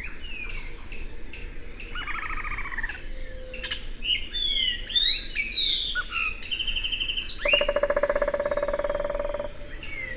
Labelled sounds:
Epaulet Oriole (Icterus cayanensis)
- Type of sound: song